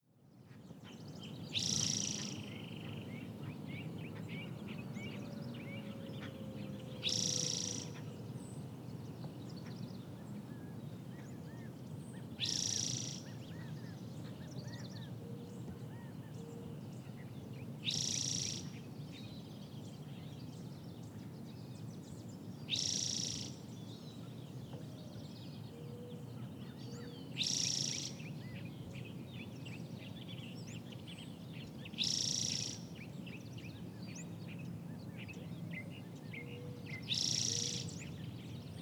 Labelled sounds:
Spotted Towhee (Pipilo maculatus)
- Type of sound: song
- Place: Santa Barbara, California, Inspiration Point Trail, United States
- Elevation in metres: 300
- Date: 2018-04-23 07:32